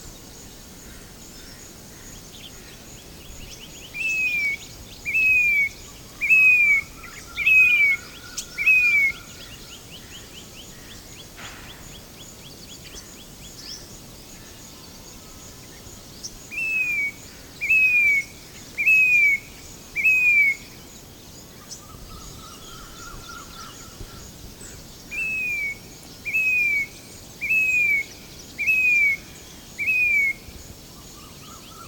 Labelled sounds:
Grey-bellied Cuckoo (Cacomantis passerinus)